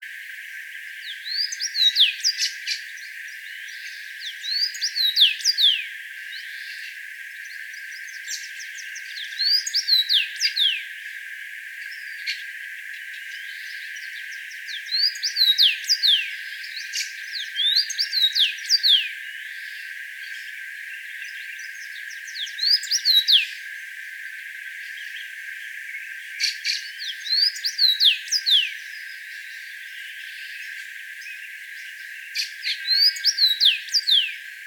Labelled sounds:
Common Rosefinch (Carpodacus erythrinus)
- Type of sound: song
- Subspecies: erythrinus
- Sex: male
- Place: Cheboksary, gorod Cheboksary, Республика Чувашская - Чувашия, Russian Federation
- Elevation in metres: 190
- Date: 2014-05-25 13:00